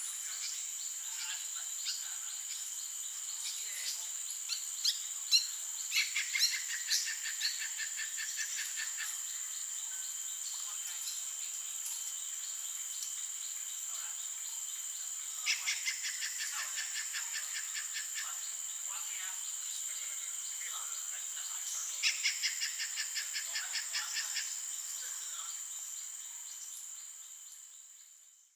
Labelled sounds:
Stork-billed Kingfisher (Pelargopsis capensis)
- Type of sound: call